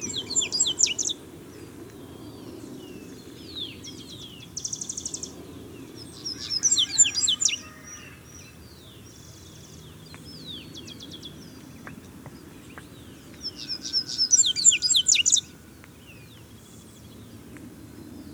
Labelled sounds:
Yellow-bellied Seedeater (Sporophila nigricollis)
- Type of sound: song